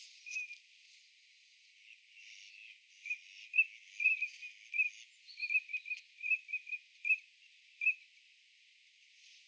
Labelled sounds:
Eurasian Teal (Anas crecca)
- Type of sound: call
- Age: adult
- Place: Ieper Kemmelseweg (near Ieper), West-Vlaanderen, Vlaams Gewest, Belgium
- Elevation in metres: 20
- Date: 2023-01-05 14:50
- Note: Rush fortement travaillé. Il y avait de nombreux oiseaux, de différentes espèces. Les sarcelles étaient nombreuses et seule une petite partie était active et émettait des cris